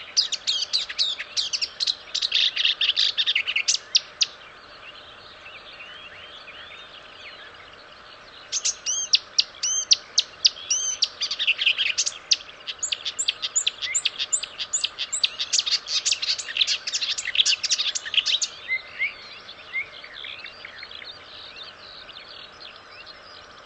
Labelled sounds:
Marsh Warbler (Acrocephalus palustris)
- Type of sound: song